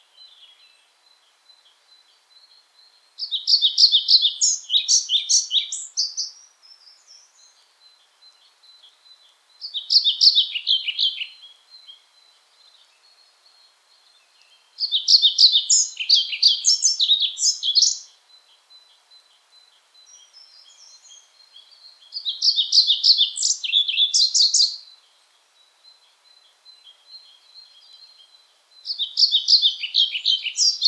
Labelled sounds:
European Pied Flycatcher (Ficedula hypoleuca)
- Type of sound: song